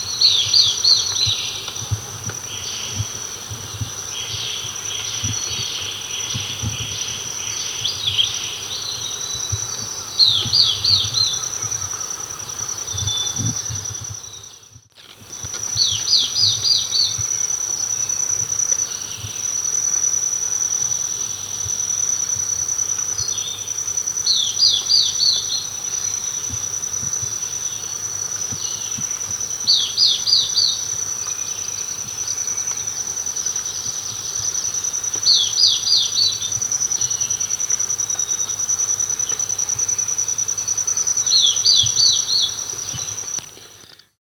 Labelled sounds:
Grey-breasted Flycatcher (Lathrotriccus griseipectus)
- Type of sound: song